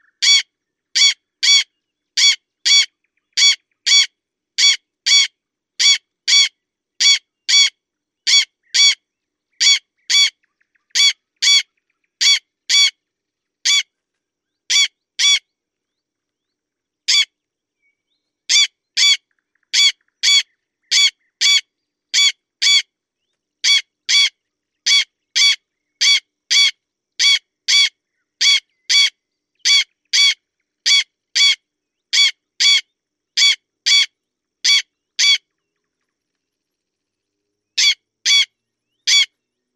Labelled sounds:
Corn Crake (Crex crex)
- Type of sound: song